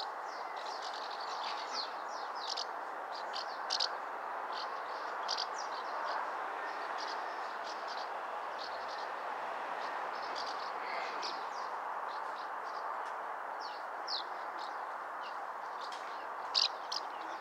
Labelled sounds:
Common House Martin (Delichon urbicum)
- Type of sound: flight call